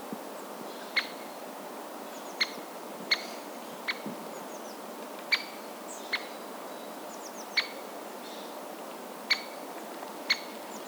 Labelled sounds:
Great Spotted Woodpecker (Dendrocopos major)
- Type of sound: call